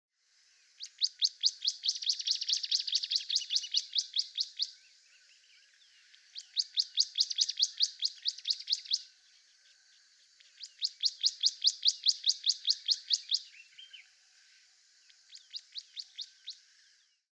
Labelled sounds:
Tawny-flanked Prinia (Prinia subflava)
- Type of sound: song
- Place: Kalwelwa area, Mwinilunga, North-Western province, Zambia
- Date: 2019-09-20 18:00